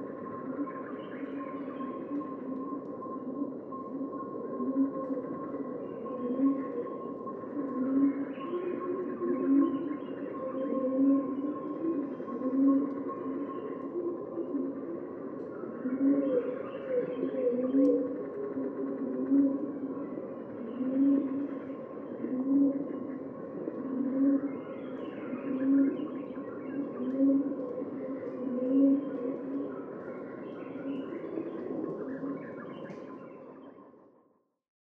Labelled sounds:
Lemon Dove (Columba larvata)
- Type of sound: song